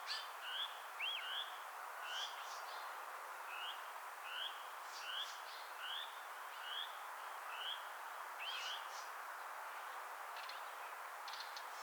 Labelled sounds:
Dusky Tapaculo (Scytalopus fuscus)
- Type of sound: song